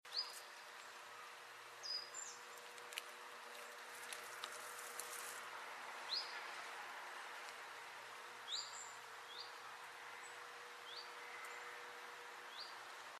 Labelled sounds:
Common Chiffchaff (Phylloscopus collybita)
- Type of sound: call
- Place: Sítio de Cabanas, São Vicente, Braga, Braga, Portugal
- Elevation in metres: 150
- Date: 2020-01-15 16:33